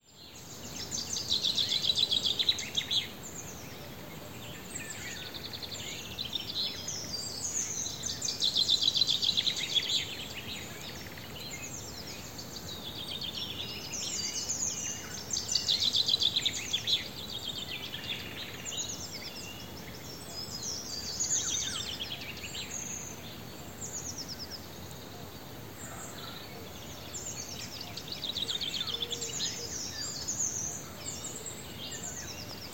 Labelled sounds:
Common Chaffinch (Fringilla coelebs)
- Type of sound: song
- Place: Cuenca Alta del Manzanares (near Soto del Real), Madrid, Comunidad de Madrid, Spain
- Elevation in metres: 900
- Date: 2020-05-02 10:21